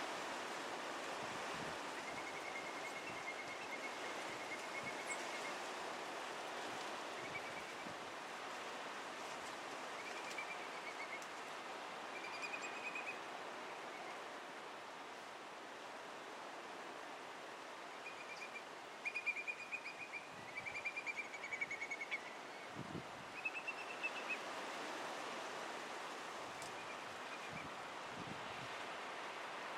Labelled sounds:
Eurasian Whimbrel (Numenius phaeopus)
- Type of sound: call
- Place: Port Alfred, Western District, Eastern Cape, South Africa
- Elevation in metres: 0
- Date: 2017-02-04 04:00
- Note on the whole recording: Several Whimbrels seen feeding on the mudflats along a river at low tide in windy conditions in the afternoon in mid summer